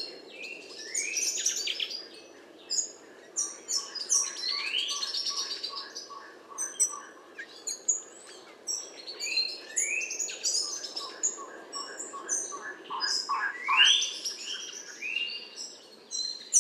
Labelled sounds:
Cinnamon-bellied Saltator (Saltator grandis)
- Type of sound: duet